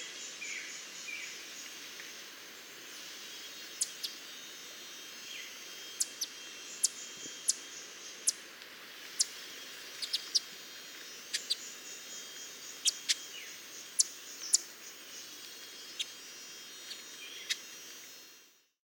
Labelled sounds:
Golden-hooded Tanager (Stilpnia larvata)